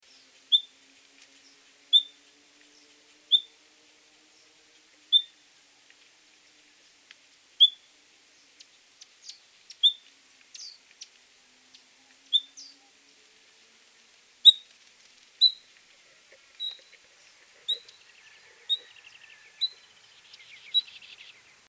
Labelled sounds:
Abert's Towhee (Melozone aberti)
- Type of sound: call
- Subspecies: dumeticola
- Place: 66th Ave/Tyler Street, Thermal, Riverside County, California, United States
- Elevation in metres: -40
- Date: 2015-05-13 07:40